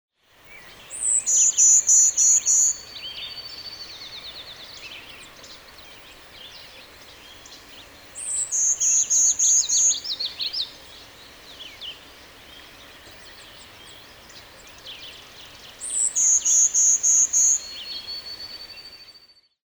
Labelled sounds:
Golden-winged Warbler (Vermivora chrysoptera)
- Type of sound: song
- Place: Coberly Sods, Randolph Co., West Virginia, United States
- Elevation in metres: 622
- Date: 2010-05-03 11:30